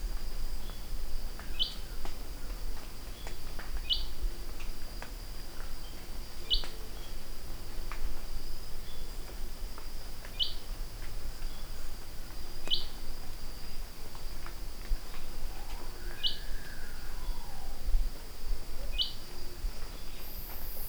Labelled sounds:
Choco Tyrannulet (Zimmerius albigularis)
- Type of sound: call
- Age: adult
- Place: Distrito Metropolitano de Quito, Pichincha, Parroquia Nanegalito, Nueva Granada, Hacienda Los Yumbos, Ecuador
- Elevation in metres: 1600
- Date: 2023-10-01 08:00